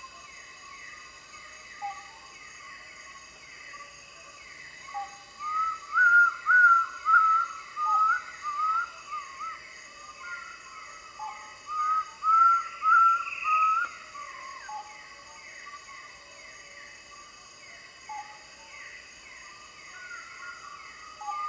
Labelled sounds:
Oriental Bay Owl (Phodilus badius)
- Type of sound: song